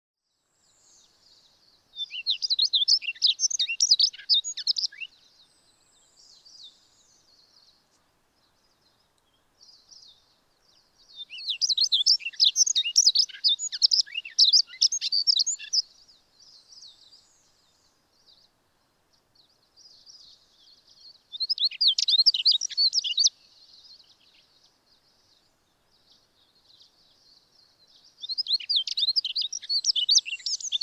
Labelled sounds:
Himalayan Rubythroat (Calliope pectoralis)
- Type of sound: song
- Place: Lokat Bangus (Little Bangus Valley), Jammu and Kashmir, India
- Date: 2019-06-28 5:58